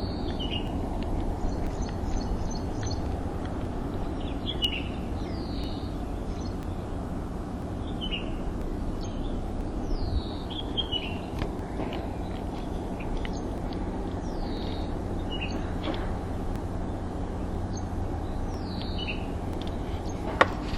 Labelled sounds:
Graceful Prinia (Prinia gracilis)
- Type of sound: song